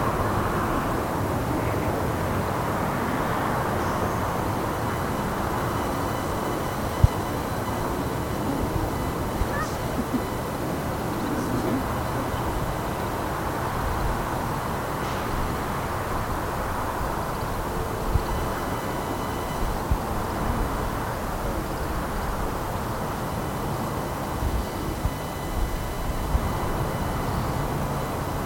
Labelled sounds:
American Woodcock (Scolopax minor)